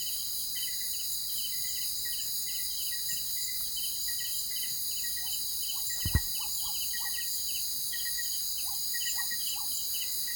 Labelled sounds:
Bates's Nightjar (Caprimulgus batesi)
- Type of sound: song
- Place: Semuliki National Park, Uganda
- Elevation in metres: 700
- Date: 2023-07-04 19:30